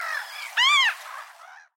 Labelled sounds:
Franklin's Gull (Leucophaeus pipixcan)
- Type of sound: call
- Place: Chablais de Cudrefin, VD, Switzerland
- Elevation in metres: 420
- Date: 2016-05-05 20:45